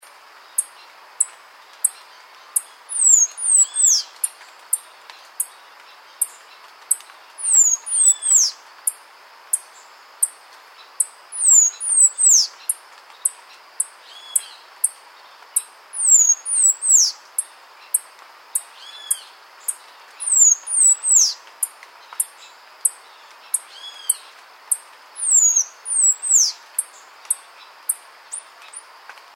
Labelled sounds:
Half-collared Sparrow (Arremon semitorquatus)
- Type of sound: song
- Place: Itatiaia NP, RJ, Brazil
- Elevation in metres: 700
- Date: 2005-05-24 16:00